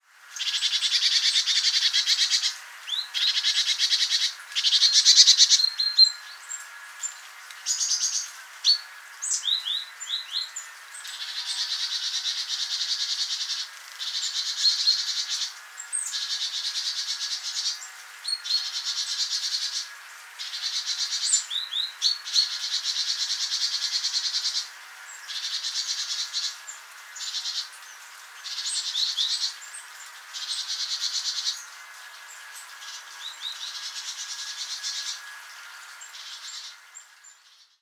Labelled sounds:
Great Tit (Parus major)
- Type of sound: alarm call
- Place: Verdal, Nord-Trøndelag, Norway
- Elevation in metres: 440
- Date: 2015-10-13 13:00